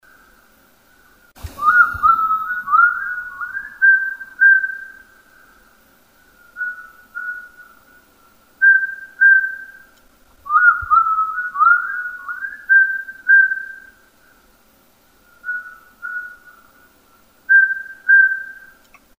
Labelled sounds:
Oriental Bay Owl (Phodilus badius)
- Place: Near Zhemgang, Bhutan
- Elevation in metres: 1600
- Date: 2021-03-25 12:30
- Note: At least 4 individuals calling from different directions